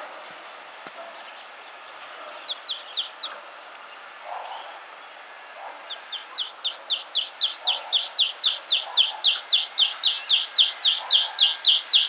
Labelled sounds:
Bluethroat (Luscinia svecica)
- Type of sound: song